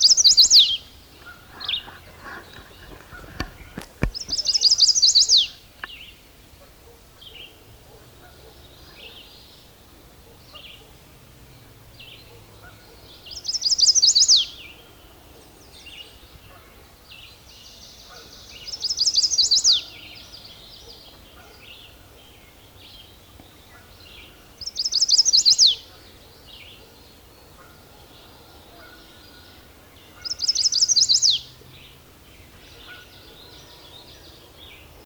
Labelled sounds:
Chestnut-sided Warbler (Setophaga pensylvanica)
- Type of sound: song